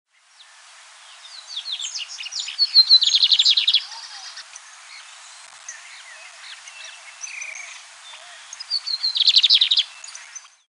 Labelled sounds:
Lined Seedeater (Sporophila lineola)
- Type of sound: song
- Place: Fazenda Baixo da Lasca, Minas Gerais, Brazil
- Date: 2001-12-28